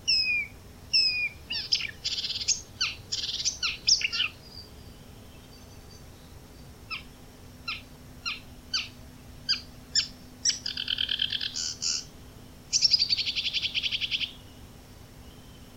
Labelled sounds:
Marsh Warbler (Acrocephalus palustris)
- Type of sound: song